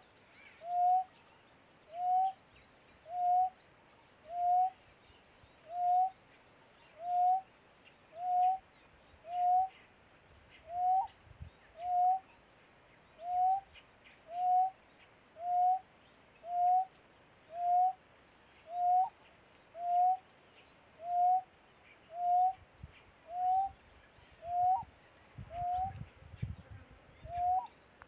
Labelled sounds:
Red-chested Flufftail (Sarothrura rufa)
- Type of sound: song